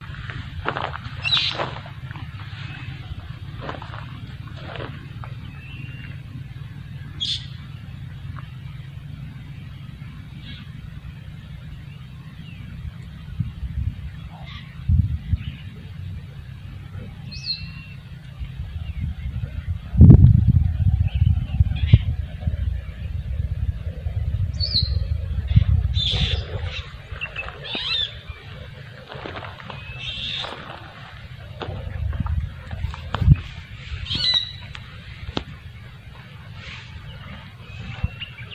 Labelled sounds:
Red-bellied Parrot (Poicephalus rufiventris)
- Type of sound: call
- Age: adult
- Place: Lake Chala, Taveta, Taita-Taveta County, Kenya
- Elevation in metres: 950
- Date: 2022-07-01 15:39
- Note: on top of a tree